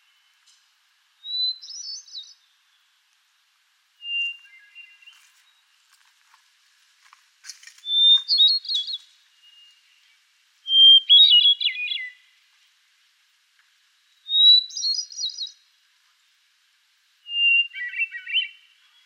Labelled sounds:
Hermit Thrush (Catharus guttatus)